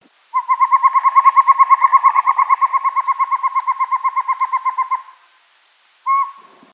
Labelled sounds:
Northern Pygmy Owl (Glaucidium californicum)
- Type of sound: call
- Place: Table Rock, Columbia County, Washington, United States
- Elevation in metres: 1807
- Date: 2015-10-01 16:30
- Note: This individual called four times while approaching my location, each time using the staccato vocalization before settling on a tree nearby and starting a more typical single "toot" call. The recording was made in a mixed coniferous forest